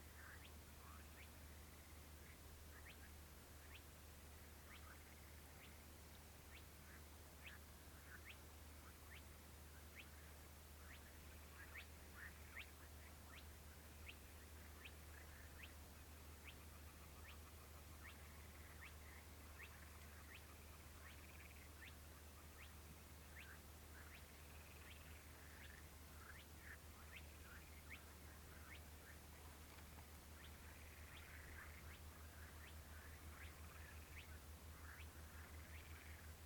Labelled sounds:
Spotted Crake (Porzana porzana)
- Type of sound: song